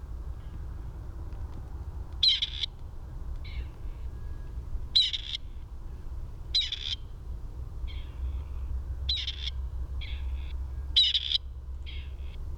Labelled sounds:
Grey Partridge (Perdix perdix)
- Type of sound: call